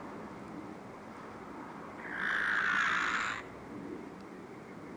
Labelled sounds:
Western Barn Owl (Tyto alba)
- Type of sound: call, song
- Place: Jullouville, Manche, Normandie, France
- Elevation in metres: 110
- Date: 2024-04-06 00:00